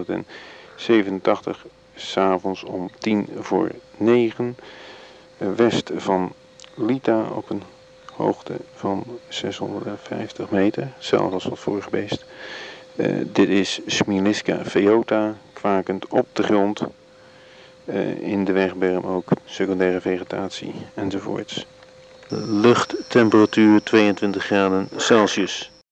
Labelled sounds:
Masked Tree Frog (Smilisca phaeota)